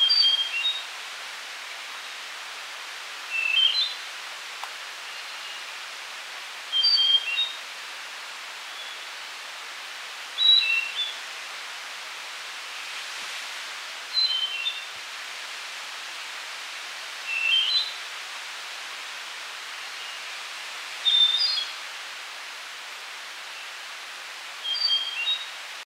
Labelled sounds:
Slaty-backed Nightingale-Thrush (Catharus fuscater)
- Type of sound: song